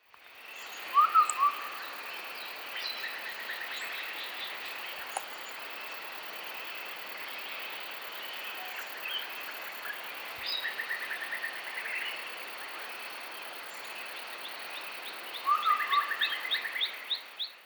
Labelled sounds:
Streak-breasted Scimitar Babbler (Pomatorhinus ruficollis)
- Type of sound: song
- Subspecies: beaulieui
- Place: Pha Ngern valley and viewpoint, Vang Vieng, Vientiane Province, Laos
- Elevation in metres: 500
- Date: 2021-01-08 07:30